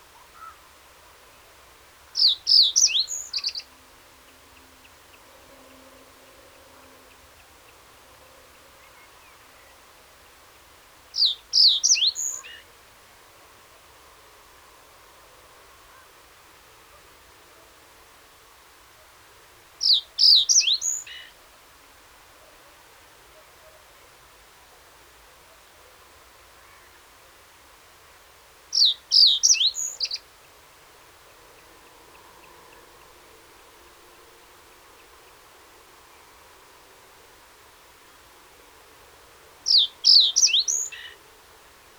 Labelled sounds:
Common Reed Bunting (Emberiza schoeniclus)
- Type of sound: song